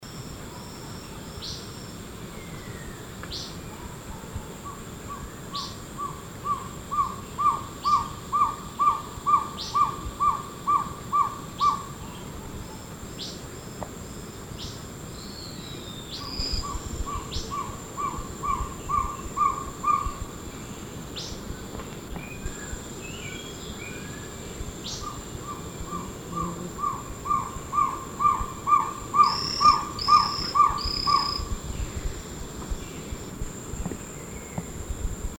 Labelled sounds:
Acadian Flycatcher (Empidonax virescens)
- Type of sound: song
- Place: Esmeraldas: 18.5 road km NNW Alto Tambo, Ecuador
- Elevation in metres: 450
- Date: 1992-02-17